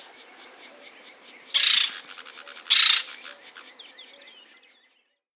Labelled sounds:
Red-crowned Woodpecker (Melanerpes rubricapillus)
- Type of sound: call
- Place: Mana Dulce, Cundinamarca, Colombia
- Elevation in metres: 380
- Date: 2020-04-02 15:30
- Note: same ind. XC543116